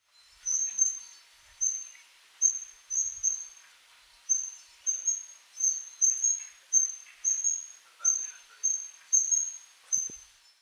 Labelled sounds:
Pale-legged Leaf Warbler (Phylloscopus tenellipes)
- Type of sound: call
- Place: Nam Mang 3 track (start of trail), Phou Khao Khouay NP, Vientiane Province, Laos
- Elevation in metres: 220
- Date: 2024-02-16 10:00
- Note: Contact calls by two ind., in forest edge near small stream